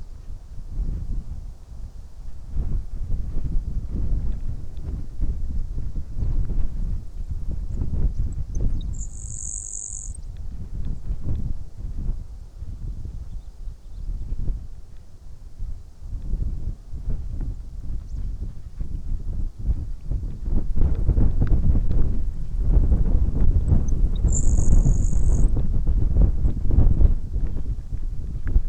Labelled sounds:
Grasshopper Sparrow (Ammodramus savannarum)
- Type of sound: song